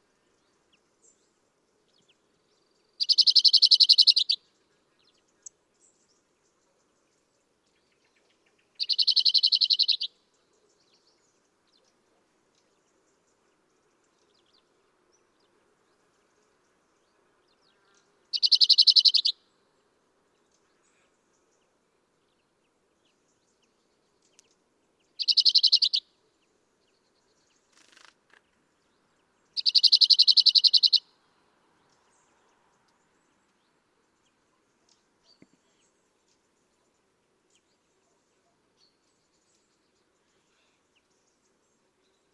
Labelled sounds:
Cirl Bunting (Emberiza cirlus)
- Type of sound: song